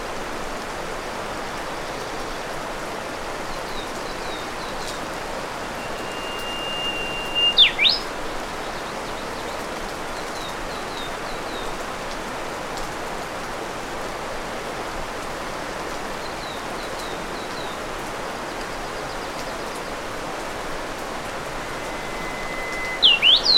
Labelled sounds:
Brown-flanked Bush Warbler (Horornis fortipes)
- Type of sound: song